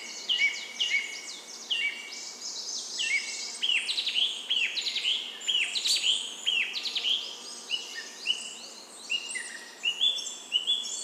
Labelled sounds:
Song Thrush (Turdus philomelos)
- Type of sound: song